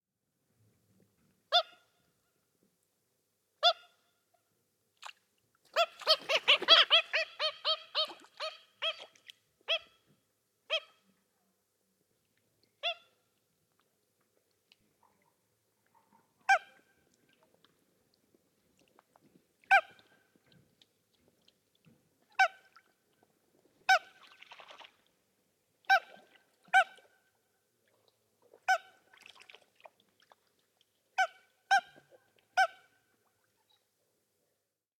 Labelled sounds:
Pied Stilt (Himantopus leucocephalus)
- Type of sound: call
- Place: Bowra Station, near Cunnamulla, Queensland, Australia
- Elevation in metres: 200
- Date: 2018-08-20 03:00